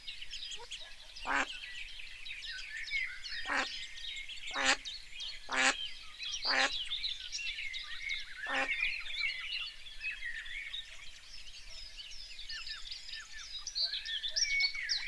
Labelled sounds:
Mallard (Anas platyrhynchos)
- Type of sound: call